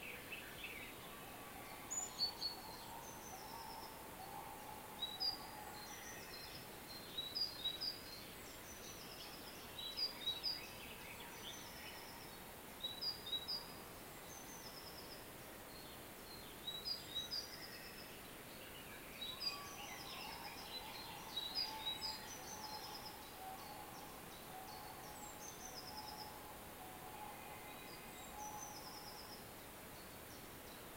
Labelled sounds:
Great Tit (Parus major)
- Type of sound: song